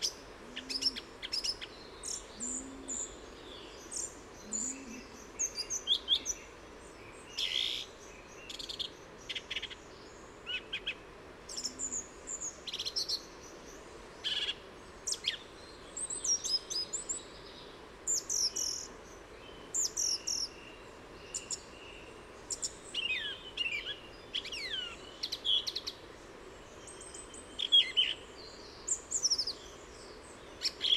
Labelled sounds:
Song Thrush (Turdus philomelos)
- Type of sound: Song at dusk